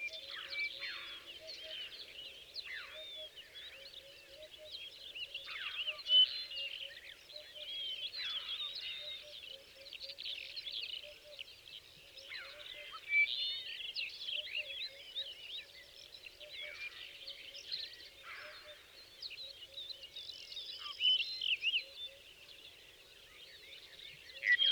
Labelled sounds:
Dupont's Lark (Chersophilus duponti)
- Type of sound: call